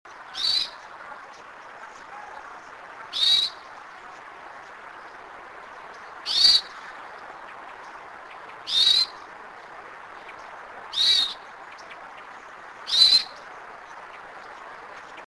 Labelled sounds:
Hermit Thrush (Catharus guttatus)
- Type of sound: call
- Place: Davis, CA, United States
- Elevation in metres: 15
- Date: 2010-11-04 07:30
- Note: scolding call: rhreee, rhreee; chup in background (different bird)